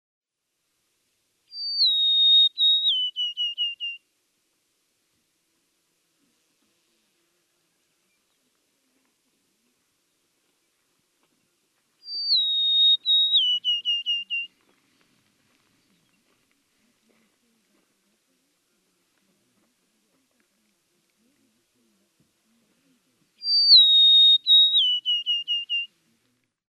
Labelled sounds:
Golden-crowned Sparrow (Zonotrichia atricapilla)
- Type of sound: song
- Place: Kougarok road, Nome, Alaska, United States
- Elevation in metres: 40
- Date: 2016-05-31 09:30